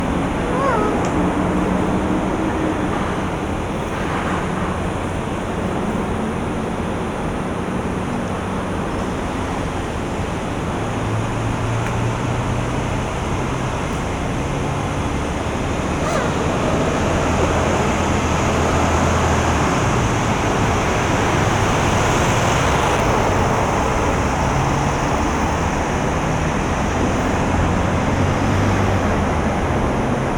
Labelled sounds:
Spotted Wood Owl (Strix seloputo)
- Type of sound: call
- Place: National University of Singapore, Singapore
- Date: 2021-08-23 19:50